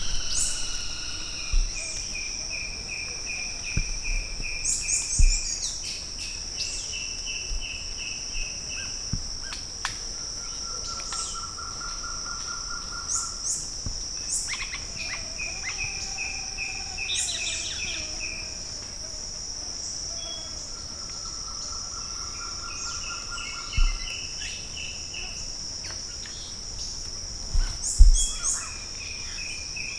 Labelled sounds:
White-shouldered Tanager (Loriotus luctuosus)
- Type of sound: song
- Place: CICRA, Madre de Dios, PE, Peru
- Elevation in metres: 350
- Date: 2006-08-14 11:00